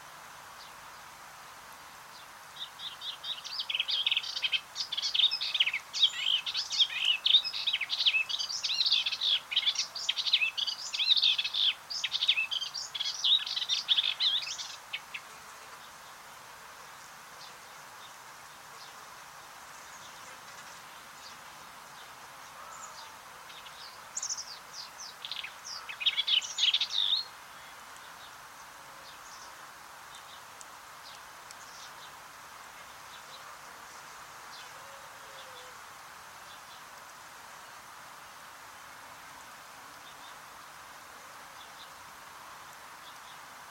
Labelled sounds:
Melodious Warbler (Hippolais polyglotta)
- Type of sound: song